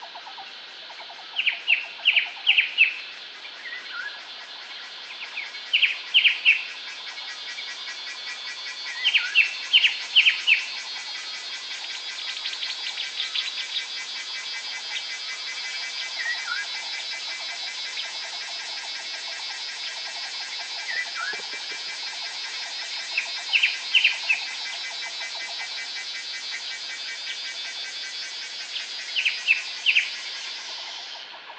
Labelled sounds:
Blyth's Shrike-babbler (Pteruthius aeralatus)
- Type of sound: song
- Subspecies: ricketti
- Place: 圣堂山风景区(SenTongSan Senic Area), Laibin, Guangxi, China
- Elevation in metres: 1700
- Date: 2022-07-28 07:55
- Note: Zoom F1 +sgh6 recorded. A small flock of the species on the upper-level of the forest